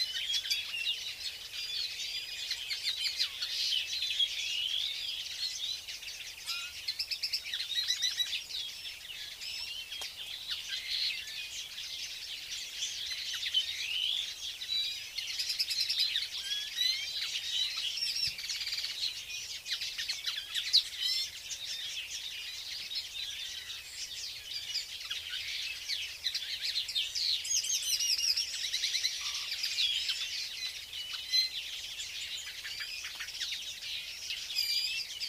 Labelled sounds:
Common Linnet (Linaria cannabina)